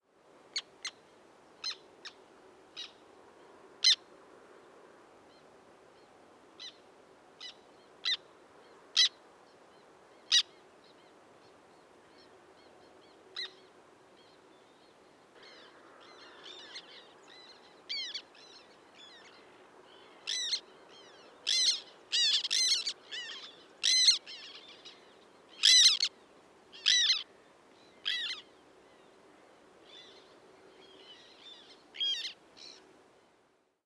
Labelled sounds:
Black Tern (Chlidonias niger)
- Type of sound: flight call
- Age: adult
- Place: Aardlapalu, Kastre Rural Municipality, Tartu maakond, Estonia
- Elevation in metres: 30
- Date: 2021-07-18 06:30
- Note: Krik-, kik- and kee-aar calls. HPF